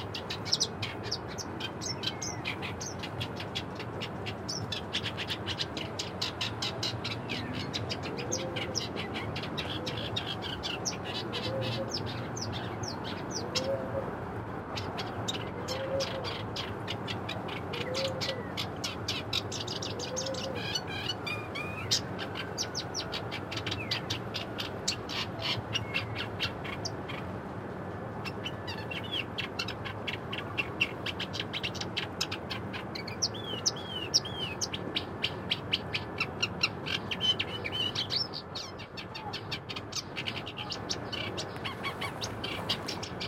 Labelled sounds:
African Reed Warbler (Acrocephalus baeticatus)
- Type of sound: song